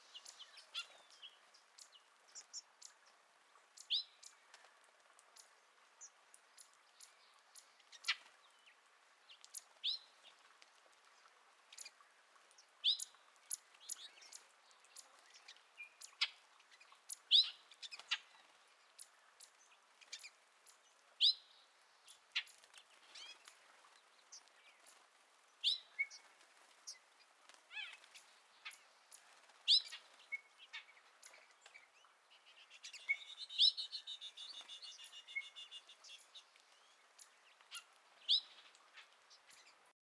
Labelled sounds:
Scott's Oriole (Icterus parisorum)